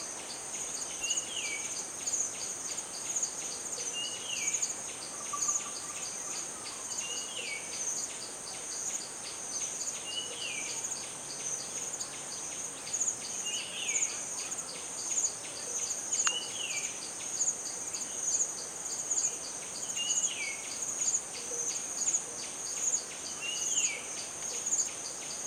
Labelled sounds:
Puff-throated Babbler (Pellorneum ruficeps)
- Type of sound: call